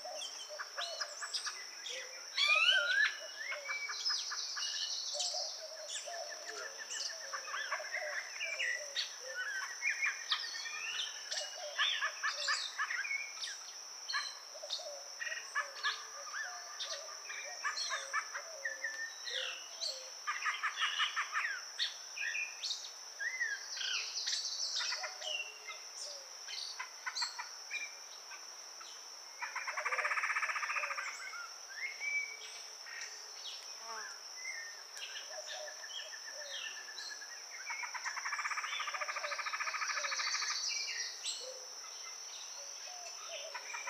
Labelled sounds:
Clay-colored Thrush (Turdus grayi)